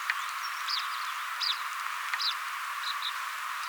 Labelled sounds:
Richard's Pipit (Anthus richardi)
- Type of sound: call
- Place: Baikal Ringing Station, Tankhoy, Irkutsk, Russian Federation
- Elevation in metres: 440
- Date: 2018-05-24 08:08